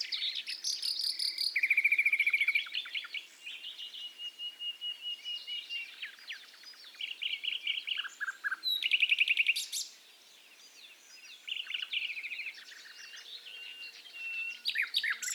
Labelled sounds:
Common Nightingale (Luscinia megarhynchos)
- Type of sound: song